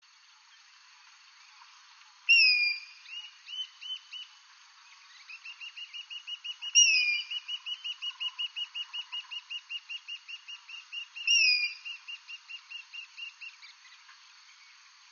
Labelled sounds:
African Grey Hornbill (Lophoceros nasutus)
- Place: Bugungu Airstrip, Murchinson Falls National Park, Uganda
- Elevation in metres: 800
- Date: 2011-07-15 7:43